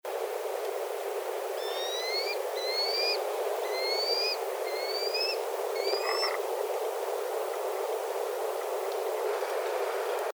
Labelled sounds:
Amur Falcon (Falco amurensis)
- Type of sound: flight call
- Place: Tuul River SW of Ulaanbaatar (approx location), Mongolia
- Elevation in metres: 1200
- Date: 2013-05-07 16:30
- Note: One of a pair calling at or near its nest (in a tree). Unfortunately I was unable to see which sex was calling